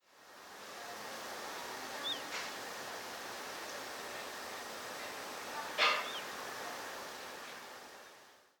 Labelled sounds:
Little Ringed Plover (Charadrius dubius)
- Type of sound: nocturnal flight call
- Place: Tarnos, Landes, Nouvelle-Aquitaine, France
- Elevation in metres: 40
- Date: 2020-09-06 21:16
- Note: Filters used : high pass filter : 2000 kHz - 12 dB, amplify : 15 dB, fade in, fade out